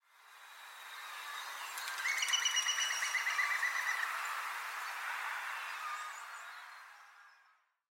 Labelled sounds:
Iberian Green Woodpecker (Picus sharpei)
- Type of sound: call, flight call
- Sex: male
- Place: Igreja Velha, Caldas das Taipas (near Caldelas), Guimarães, Braga, Portugal
- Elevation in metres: 130
- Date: 2023-01-09 10:25